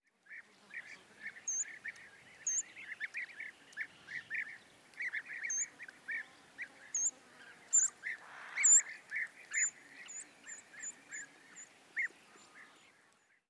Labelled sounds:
Eurasian Hoopoe (Upupa epops)
- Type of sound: begging call, call
- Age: adult, juvenile
- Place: Jurilovca, Jurilovca, Tulcea, Romania
- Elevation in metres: 0
- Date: 2023-07-03 19:00
- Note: Family flock